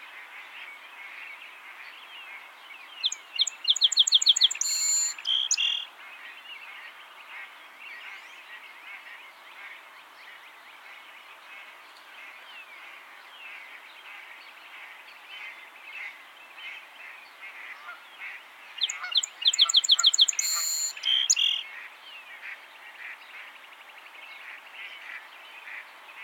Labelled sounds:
Song Sparrow (Melospiza melodia)
- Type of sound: song